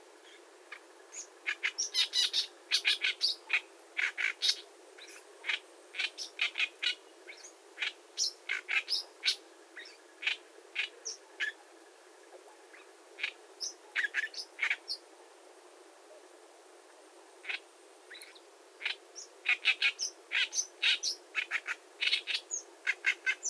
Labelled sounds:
Oriental Reed Warbler (Acrocephalus orientalis)
- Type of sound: song